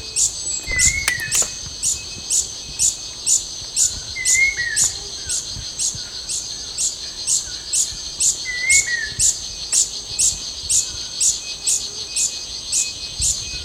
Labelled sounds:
Long-billed Hermit (Phaethornis longirostris)
- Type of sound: song